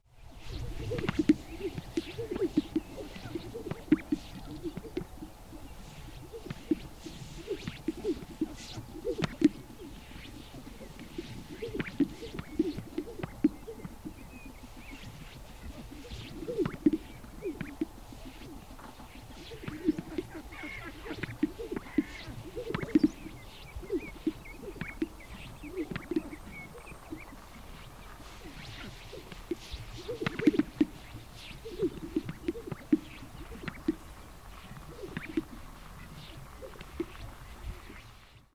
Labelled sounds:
Sage Grouse (Centrocercus urophasianus)
- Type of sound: song
- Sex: male
- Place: Grouse lek, Jackson County, Colorado, United States
- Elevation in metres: 2600
- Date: 2016-04-21 05:44
- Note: This was a lek of 106 birds including 57 females. They were in an area of about 100 yards square. We were parked on the road but near the center of the activity. This recording is 18 minutes before sunrise and includes approximately 5 males. They were performing their breeding lek dance and challenging other males